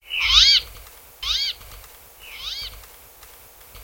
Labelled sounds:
Brambling (Fringilla montifringilla)
- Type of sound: call
- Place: Kuusamo, Koillismaa, Northern Ostrobothnia, Finland
- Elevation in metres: 260
- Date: 2008-06-03 07:00